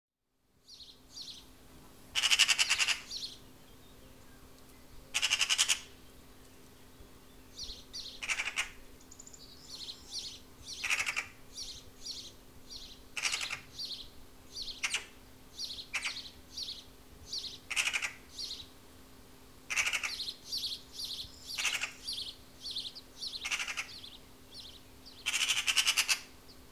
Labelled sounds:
Eurasian Magpie (Pica pica)
- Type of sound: call
- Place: San Marco dei Cavoti, Benevento, Campania, Italy
- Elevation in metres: 700
- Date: 2022-06-15 12:30